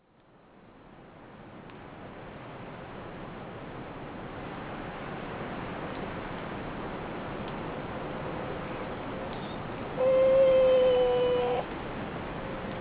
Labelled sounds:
Magenta Petrel (Pterodroma magentae)
- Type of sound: call
- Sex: male
- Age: adult
- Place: Sweetwater Conservation Covenant, Chatham Island, New Zealand
- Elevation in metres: 240
- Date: 2019-10-17 23:30
- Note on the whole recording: A couple of non-breeding male Chatham Island Taiko calling